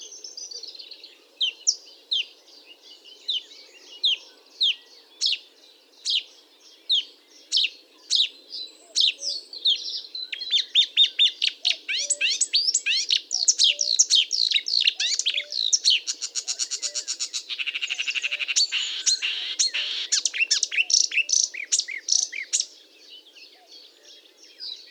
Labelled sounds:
Marsh Warbler (Acrocephalus palustris)
- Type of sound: song